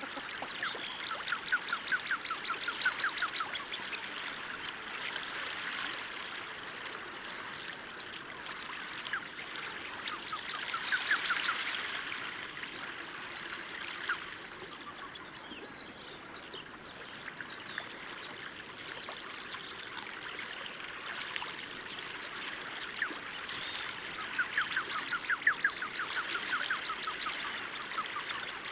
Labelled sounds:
Common Shelduck (Tadorna tadorna)
- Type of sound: song